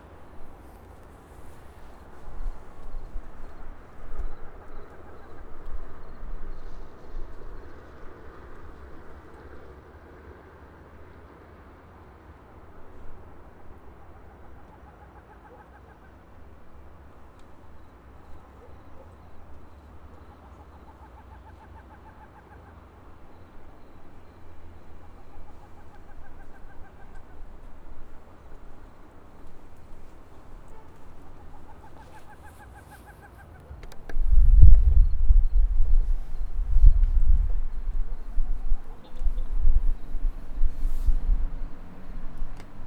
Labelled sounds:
Koepcke's Screech Owl (Megascops koepckeae)
- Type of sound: song